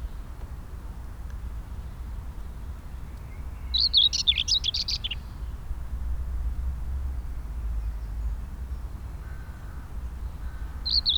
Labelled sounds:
Common Whitethroat (Curruca communis)
- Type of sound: song